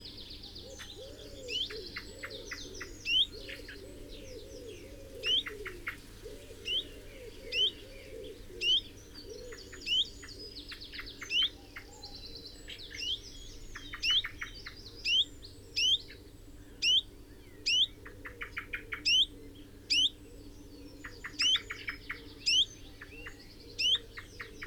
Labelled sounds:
Common Chiffchaff (Phylloscopus collybita)
- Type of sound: call
- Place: Ryedale District (near Helperthorpe), North Yorkshire, England, United Kingdom
- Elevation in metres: 80
- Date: 2017-05-27 04:55